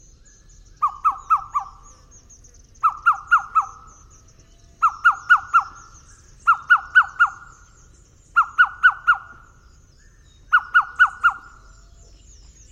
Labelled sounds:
Madagascar Cuckoo (Cuculus rochii)
- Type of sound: song
- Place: Spiny Forest, Mangily, Toliara, Madagascar
- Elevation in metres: 10
- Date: 2017-11-27 07:30